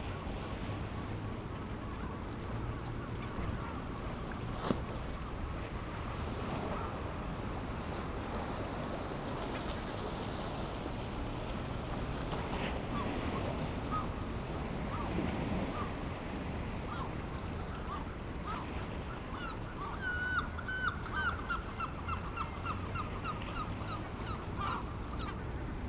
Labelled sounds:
European Herring Gull (Larus argentatus)